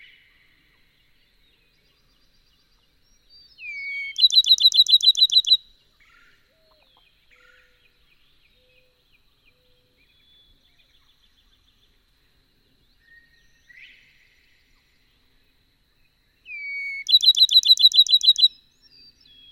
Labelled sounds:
Bachman's Sparrow (Peucaea aestivalis)
- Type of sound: song